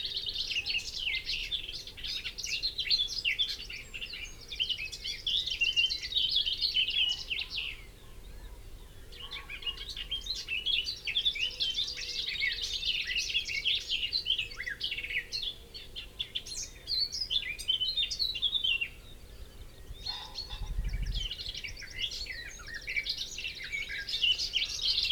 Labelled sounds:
Garden Warbler (Sylvia borin)
- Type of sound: song